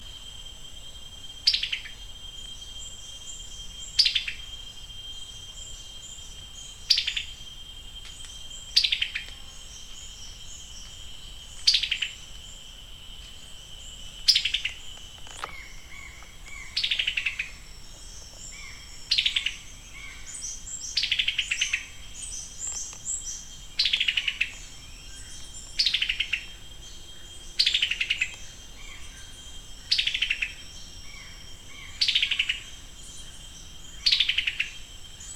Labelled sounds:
Summer Tanager (Piranga rubra)
- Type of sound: call
- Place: La Jungla, Los Tuxtlas, Vera Cruz, Mexico
- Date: 2003-04-05 18:00
- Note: ID certainty 100%. (Archiv. tape 161 side A track 17 seq. A)